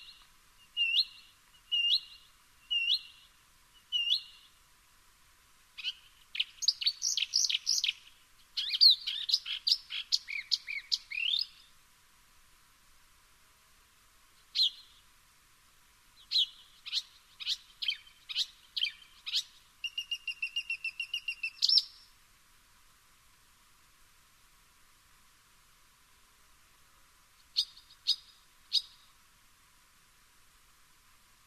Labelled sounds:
Blyth's Reed Warbler (Acrocephalus dumetorum)
- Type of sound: song